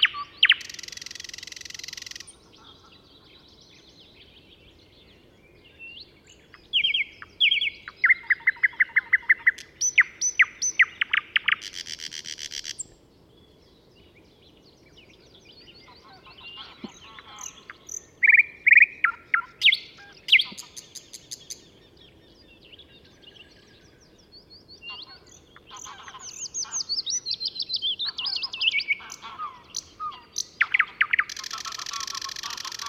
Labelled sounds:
Thrush Nightingale (Luscinia luscinia)
- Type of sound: song